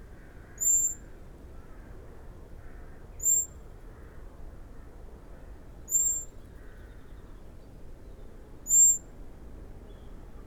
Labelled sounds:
Common Blackbird (Turdus merula)
- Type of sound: call